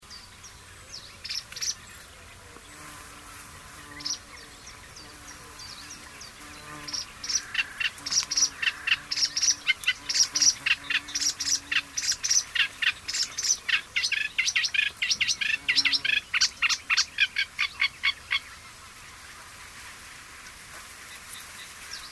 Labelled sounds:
Eurasian Reed Warbler (Acrocephalus scirpaceus)
- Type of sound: song
- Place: La Puye, Vienne, Poitou-Charentes, France
- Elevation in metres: 110
- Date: 2016-06-06 14:00